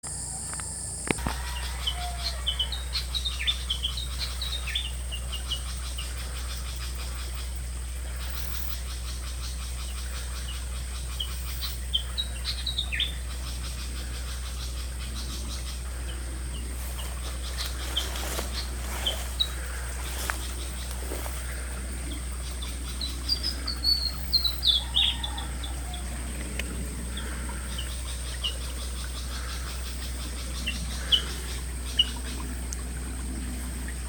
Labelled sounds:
Philippine Pied Fantail (Rhipidura nigritorquis)
- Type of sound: call
- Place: Puerto Galera, Oriental Mindoro, MIMAROPA, Philippines
- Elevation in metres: 340
- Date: 2016-10-21 07:30